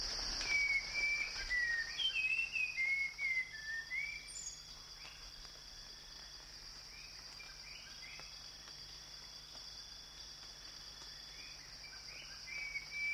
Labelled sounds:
Spot-winged Thrush (Geokichla spiloptera)
- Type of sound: song
- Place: Sinharaja, Sri Lanka